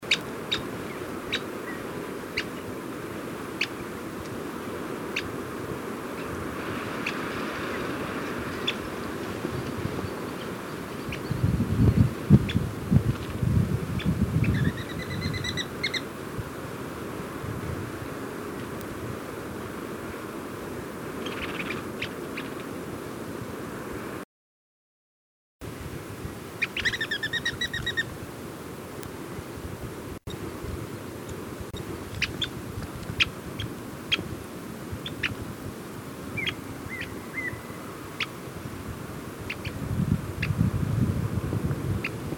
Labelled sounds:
Bar-bellied Woodpecker (Veniliornis nigriceps)
- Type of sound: contact calls
- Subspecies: equifasciatus
- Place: Pichincha: 1.5 km NW Papallacta Pass, Ecuador
- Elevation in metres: 4000
- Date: 1990-12-12